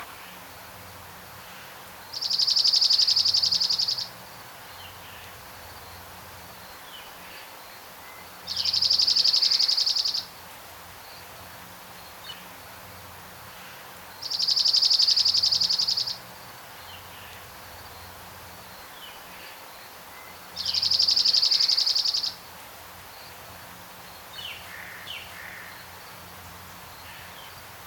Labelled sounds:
Dark-eyed Junco (Junco hyemalis)
- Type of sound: song
- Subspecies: oreganus
- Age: adult
- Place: Vancouver Island (near Victoria), Capital, British Columbia, Canada
- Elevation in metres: 60
- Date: 2021-09-18 08:30
- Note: Calls from single individual in shrubs on east side of King's Pond